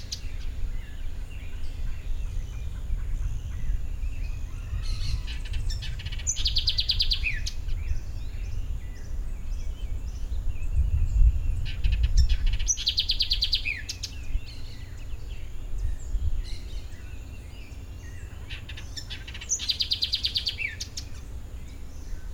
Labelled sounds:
House Wren (Troglodytes aedon)